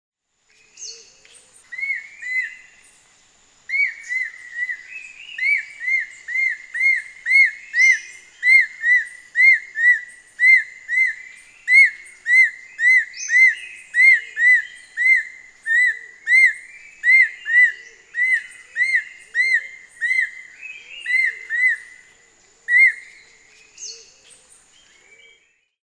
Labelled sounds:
Great-billed Kingfisher (Pelargopsis melanorhyncha)
- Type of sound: song
- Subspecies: melanorhyncha
- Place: Sandy Bay - Malenge Village trail, Malenge, Togian Islands, Indonesia
- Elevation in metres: 30
- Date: 2019-12-23 07:00